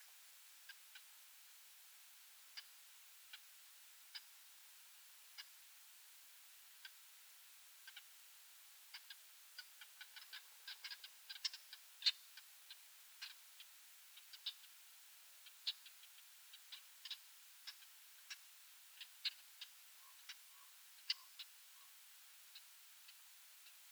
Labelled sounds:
Brewer's Blackbird (Euphagus cyanocephalus)
- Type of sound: call